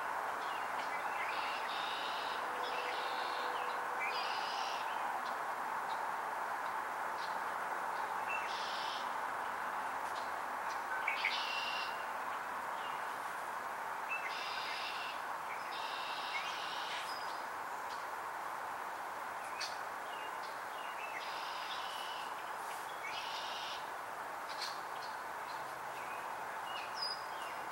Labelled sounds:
Red-winged Blackbird (Agelaius phoeniceus)